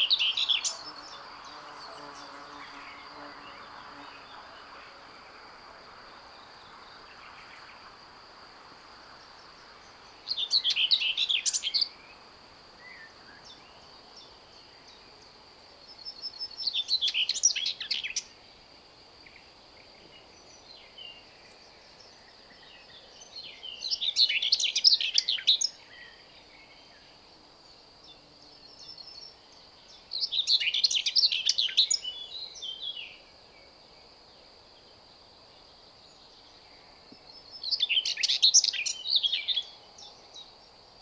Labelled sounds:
Common Whitethroat (Curruca communis)